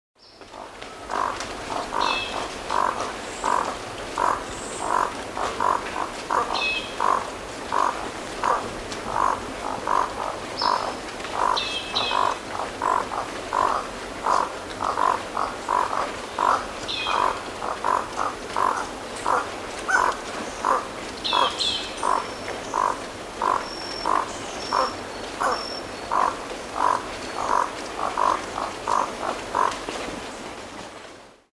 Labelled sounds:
Crimson-rumped Toucanet (Aulacorhynchus haematopygus)
- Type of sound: duet
- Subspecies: sexnotatus
- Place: Cotopaxi: Las Palmas-La Chala, Ecuador
- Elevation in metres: 1800